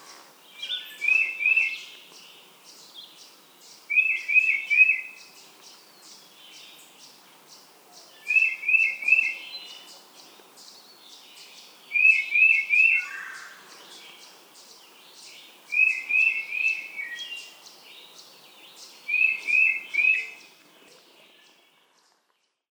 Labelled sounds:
Tufted Titmouse (Baeolophus bicolor)
- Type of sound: song